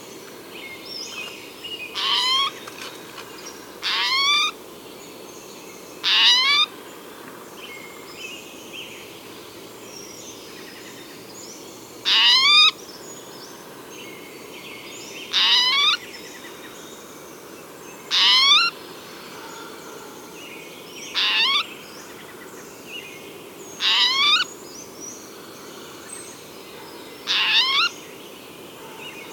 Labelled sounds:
Spotted Towhee (Pipilo maculatus)
- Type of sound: call
- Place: Mission Creek Nature Park (near Olympia), Thurston County, Washington, United States
- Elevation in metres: 50
- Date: 2019-05-05 06:39